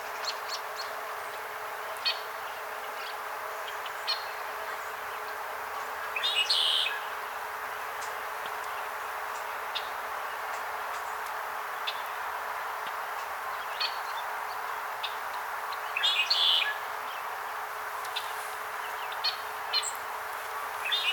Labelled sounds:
Red-winged Blackbird (Agelaius phoeniceus)
- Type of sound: song